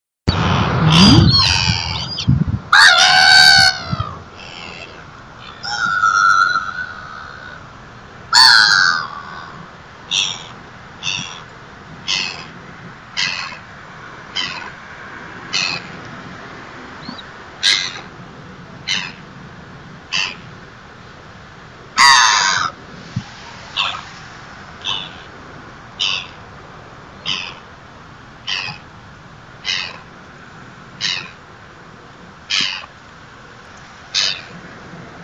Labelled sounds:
Grey-headed Gull (Chroicocephalus cirrocephalus)
- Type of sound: call
- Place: Jeffrey's Bay, South Africa
- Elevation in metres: 10
- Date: 2017-04-14 15:00
- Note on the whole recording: On seashore, posturing Afrikaans name: Gryskopmeeu